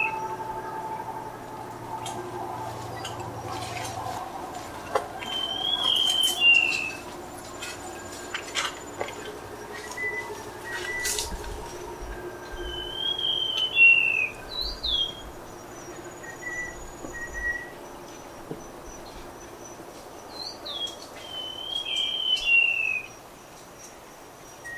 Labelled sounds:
White-tailed Flycatcher (Cyornis concretus)
- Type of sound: song